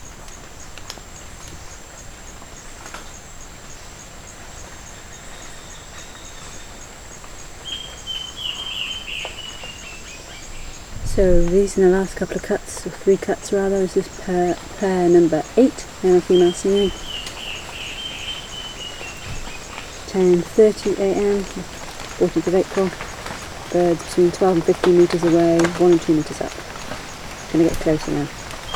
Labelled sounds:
Peruvian Warbling Antbird (Hypocnemis peruviana)
- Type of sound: song